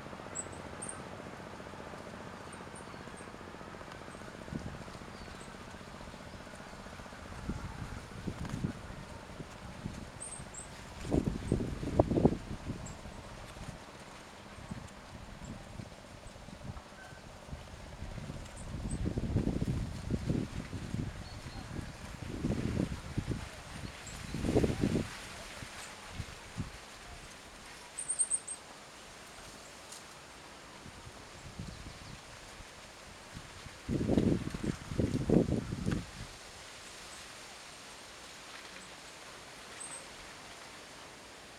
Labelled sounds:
Coal Tit (Periparus ater)
- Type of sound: call